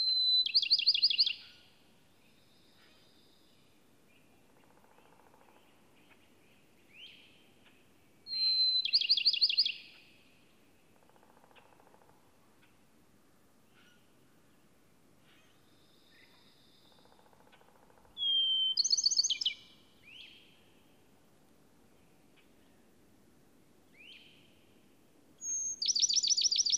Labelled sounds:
Bachman's Sparrow (Peucaea aestivalis)
- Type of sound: song